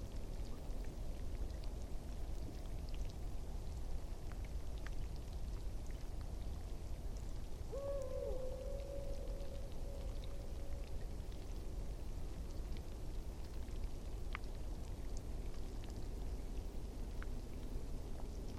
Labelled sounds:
Eurasian Eagle-Owl (Bubo bubo)
- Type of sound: song